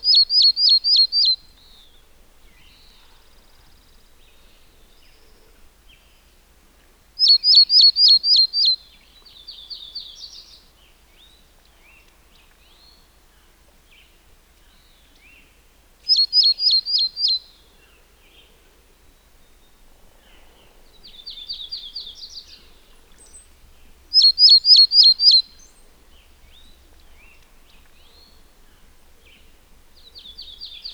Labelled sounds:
Dark-eyed Junco (Junco hyemalis)
- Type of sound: song